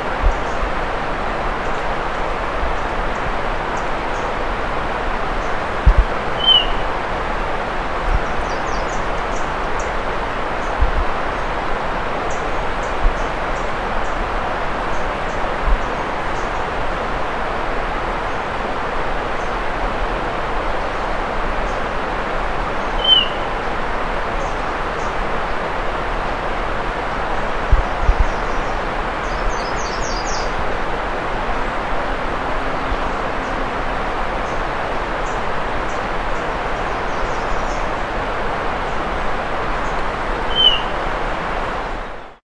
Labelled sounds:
Ochre-breasted Antpitta (Grallaricula flavirostris)
- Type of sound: song